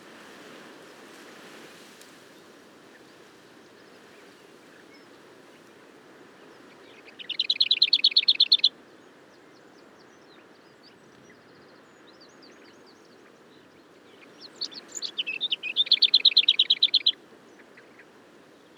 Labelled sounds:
Lesser Whitethroat (Curruca curruca)
- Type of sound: song